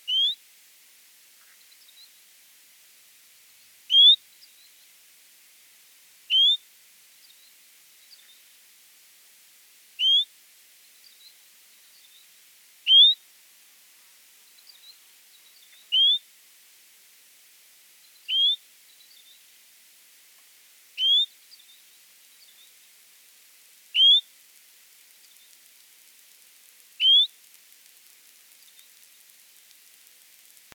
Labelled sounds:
Ant-eating Chat (Myrmecocichla formicivora)
- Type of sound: call